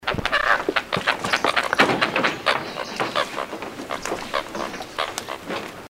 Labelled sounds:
American Coot (Fulica americana)
- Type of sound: call
- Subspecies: americana
- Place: Eco Hotel Uxlabil, Atitlan, Guatemala
- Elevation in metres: 1600
- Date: 2013-03-08 15:00
- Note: Several birds floating at the edge of the lake near the hotel dock